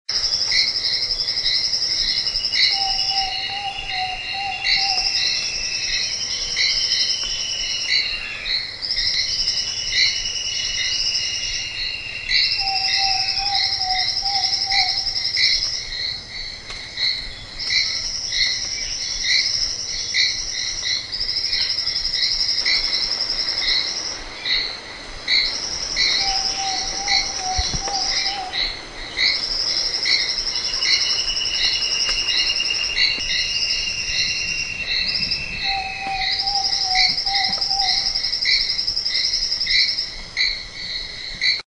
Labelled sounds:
Snethlage's Antpitta (Hylopezus paraensis)
- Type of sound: song
- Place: Belo Monte, right bank of Rio Xingu, Pará, Brazil
- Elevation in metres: 70
- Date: 2008-02-27 07:00
- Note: land forest. I reduced the time of the recording